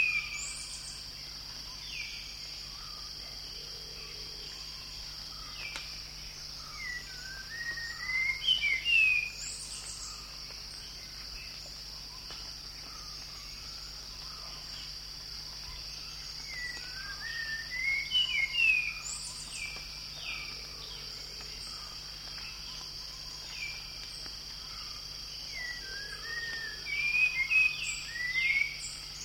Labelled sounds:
Spot-winged Thrush (Geokichla spiloptera)
- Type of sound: song